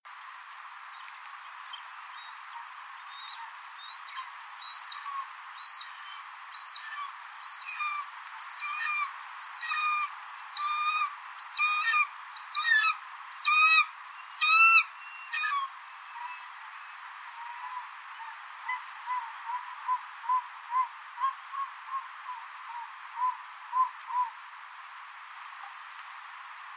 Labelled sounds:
Golden Eagle (Aquila chrysaetos)
- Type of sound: alarm call, begging call
- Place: Kvaløya, Tromsø, Troms, Norway
- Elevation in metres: 440
- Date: 2017-03-24 09:00
- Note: Birds in breeding habitat